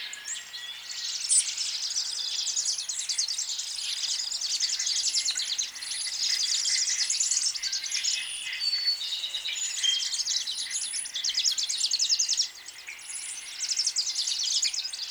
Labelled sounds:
Chipping Sparrow (Spizella passerina)